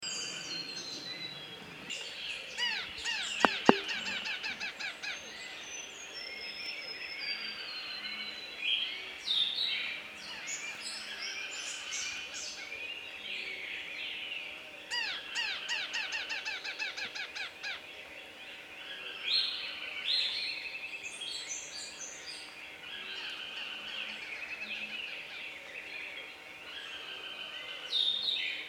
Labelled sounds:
Grey-hooded Flycatcher (Mionectes rufiventris)
- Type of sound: song
- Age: adult
- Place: Parque Natural Augusto Rushi, São José dos Campos, SP, Brazil
- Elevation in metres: 750
- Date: 2021-09-03 07:00